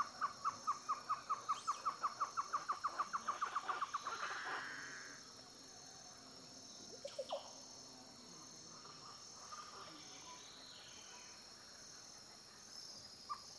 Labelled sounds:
Great Antshrike (Taraba major)
- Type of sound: song